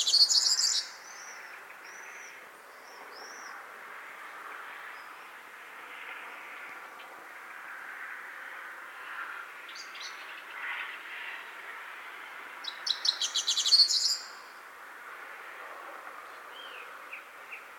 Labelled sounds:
Corn Bunting (Emberiza calandra)
- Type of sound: song